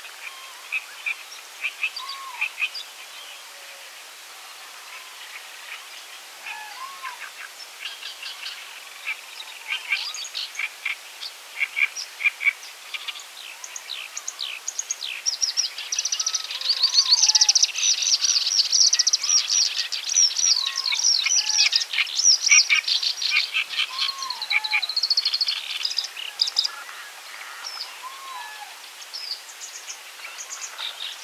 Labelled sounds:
Black-browed Reed Warbler (Acrocephalus bistrigiceps)
- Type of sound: song